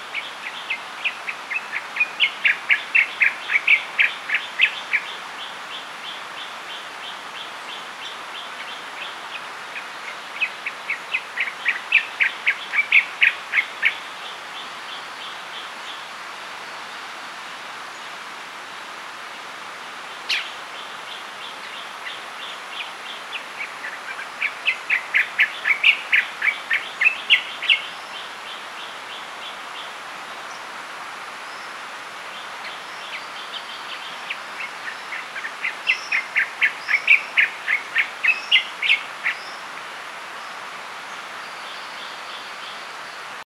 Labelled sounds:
Yellow-whiskered Greenbul (Eurillas latirostris)
- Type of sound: song